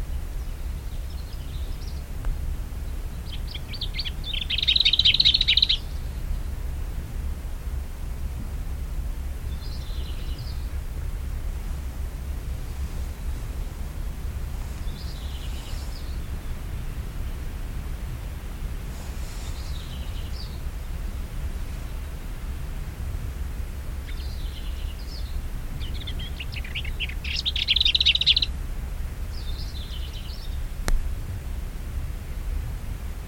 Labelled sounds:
Lesser Whitethroat (Curruca curruca)
- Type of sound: song